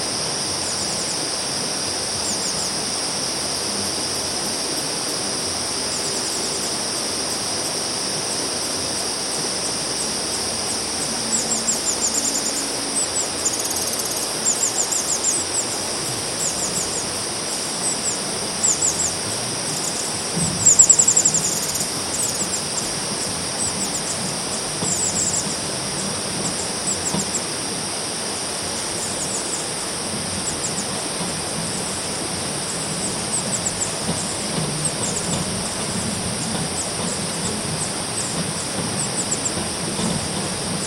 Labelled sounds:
Pygmy Bushtit (Aegithalos exilis)
- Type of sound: begging call, call
- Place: Gede Pangrango National Park, West Java Province, Java, Indonesia
- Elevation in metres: 1500
- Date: 2015-05-23 13:00
- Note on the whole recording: 3 adult like birds attending the nest, calling. Juvenile calls almost unaudible (fast flowing stream nearby). Feeding young with caterpillars